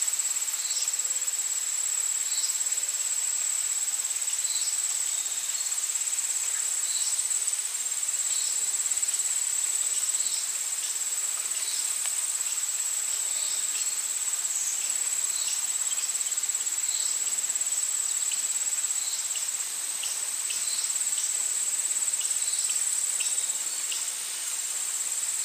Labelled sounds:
Warbling Vireo (Vireo gilvus)
- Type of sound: call
- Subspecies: gilvus
- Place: Croton Point Park, Croton-on-Hudson, Westchester County, New York, United States
- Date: 2014-08-03 11:10